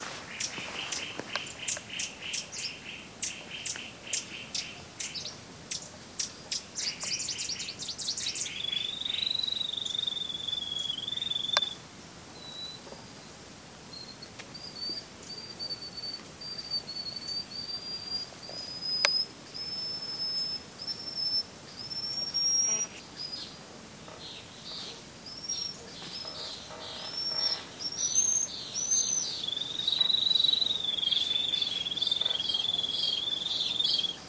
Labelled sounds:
Yellow-bellied Bush Warbler (Horornis acanthizoides)
- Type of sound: call, song
- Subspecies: concolor
- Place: Jiji Township, Nantou County, Taiwan Province, Taiwan
- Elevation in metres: 1300
- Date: 2015-01-04 07:30